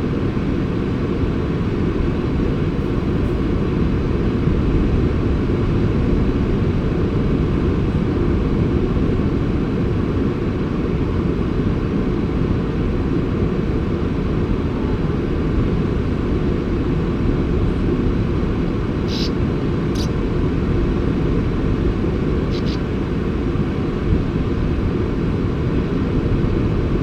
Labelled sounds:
Sand Martin (Riparia riparia)